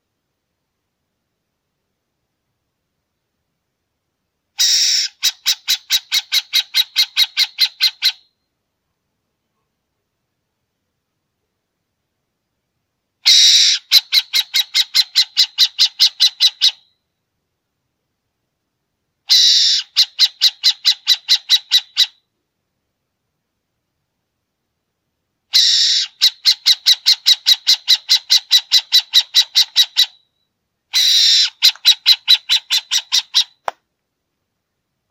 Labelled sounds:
Burrowing Owl (Athene cunicularia)